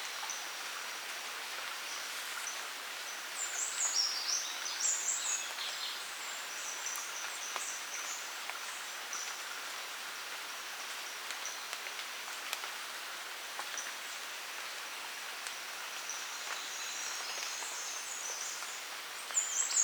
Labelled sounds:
Choco Vireo (Vireo masteri)
- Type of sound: song